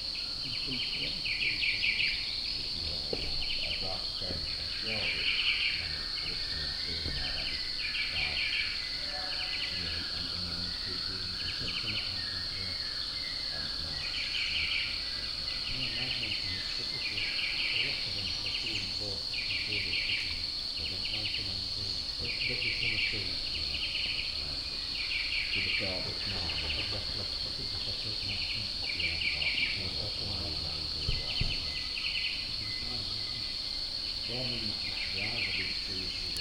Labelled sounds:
Blyth's Shrike-babbler (Pteruthius aeralatus)
- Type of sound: song